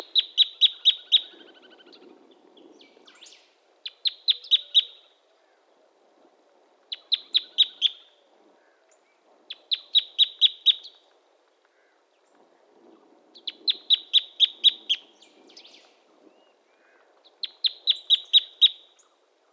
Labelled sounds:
Chaco Earthcreeper (Tarphonomus certhioides)
- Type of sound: call, song
- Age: adult
- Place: Estancia Perforacion, Santa Cruz dept., Bolivia
- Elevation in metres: 480
- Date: 2021-07-01 08:17